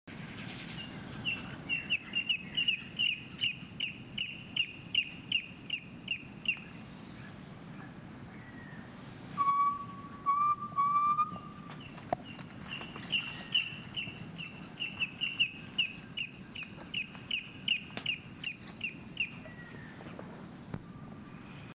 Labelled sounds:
Bamboo Antshrike (Cymbilaimus sanctaemariae)
- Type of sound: song
- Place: tambopata jungle lodge, Peru
- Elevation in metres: 370